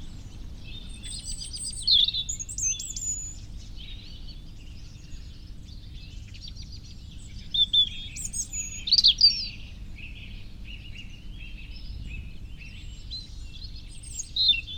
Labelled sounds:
European Robin (Erithacus rubecula)
- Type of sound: song